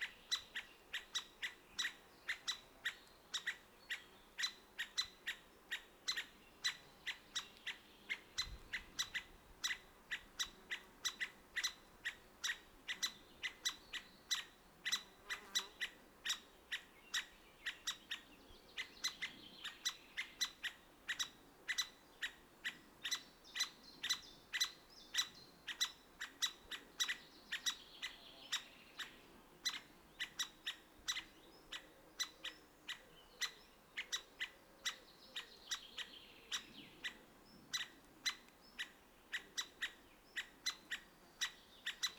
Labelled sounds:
Eurasian Three-toed Woodpecker (Picoides tridactylus)